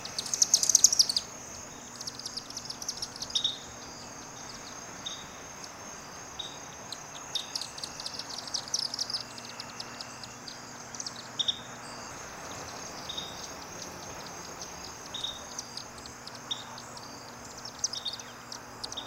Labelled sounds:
Chimney Swift (Chaetura pelagica)
- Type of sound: call